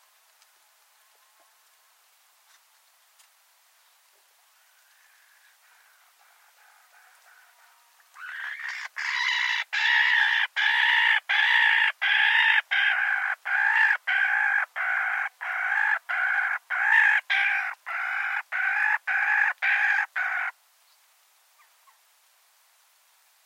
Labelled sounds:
Black Rail (Laterallus jamaicensis)
- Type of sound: call